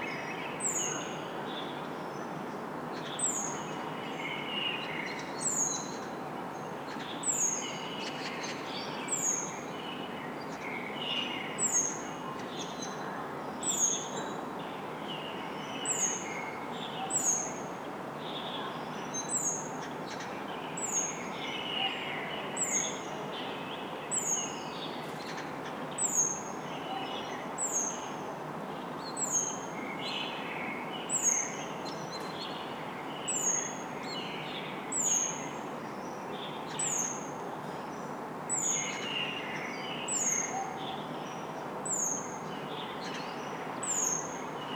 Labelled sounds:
Chinese Blackbird (Turdus mandarinus)